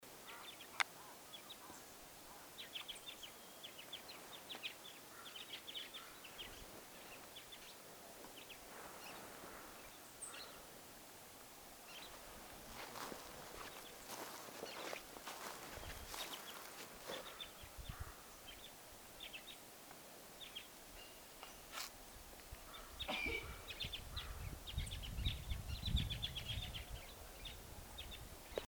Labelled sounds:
Plain Mountain Finch (Leucosticte nemoricola)
- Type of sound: flight call
- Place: Mandal, Chamoli, Uttarakhand, India
- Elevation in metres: 2200
- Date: 2015-01-25 09:30